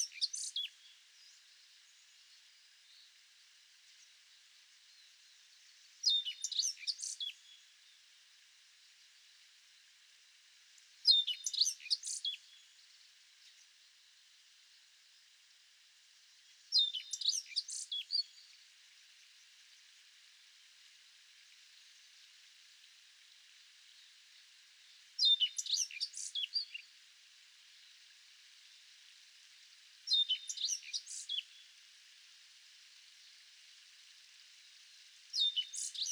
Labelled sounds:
Orange-billed Nightingale-Thrush (Catharus aurantiirostris)
- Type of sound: song